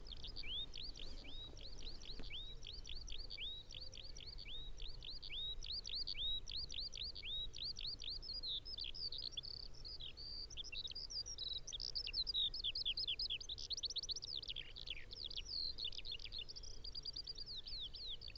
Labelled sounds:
Eurasian Skylark (Alauda arvensis)
- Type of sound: song
- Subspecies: arvensis
- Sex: male
- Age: adult
- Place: Ryedale District (near West Lutton), North Yorkshire, England, United Kingdom
- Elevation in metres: 90
- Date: 2022-06-01 07:13